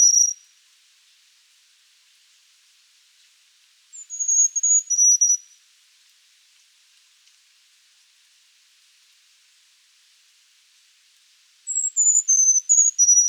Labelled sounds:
Small Niltava (Niltava macgrigoriae)
- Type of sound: song